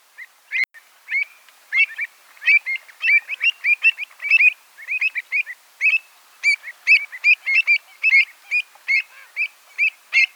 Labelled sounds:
Pied Avocet (Recurvirostra avosetta)
- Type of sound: call, flight call
- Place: Hyères, Var, Provence-Alpes-Côte d'Azur, France
- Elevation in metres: 0
- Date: 2017-06-19 20:00